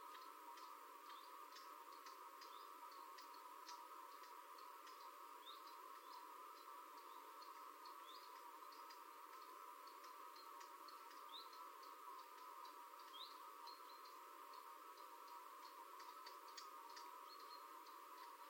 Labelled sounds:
Eurasian Blackcap (Sylvia atricapilla)